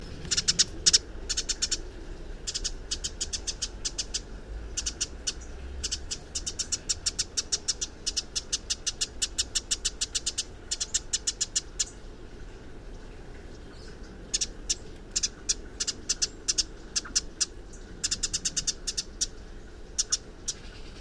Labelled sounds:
Ruby-crowned Kinglet (Corthylio calendula)
- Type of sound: alarm call
- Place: Mx, Distrito Federal, Lomas de Bezares, Calle Colina, Mexico
- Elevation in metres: 2400
- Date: 2015-11-11 10:30